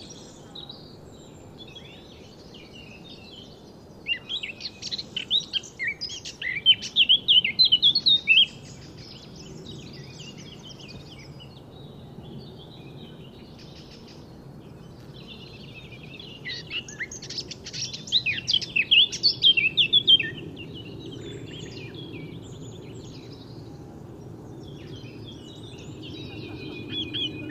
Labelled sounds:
Eurasian Blackcap (Sylvia atricapilla)
- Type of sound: song